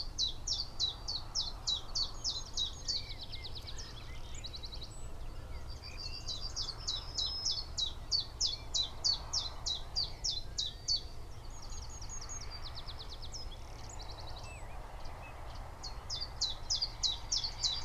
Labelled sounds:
Common Chiffchaff (Phylloscopus collybita)